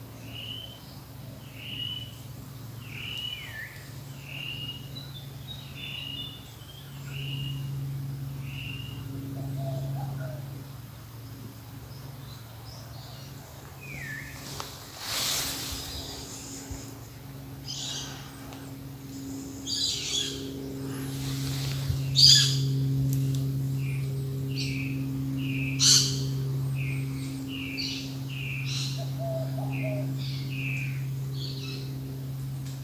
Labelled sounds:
Varied Triller (Lalage leucomela)
- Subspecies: rufiventris
- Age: adult
- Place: Moth Block (Casuarina Coastal Reserve Land Care Group) (near Tiwi), Darwin Municipality, Northern Territory, Australia
- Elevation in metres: 10
- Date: 2021-10-19 07:59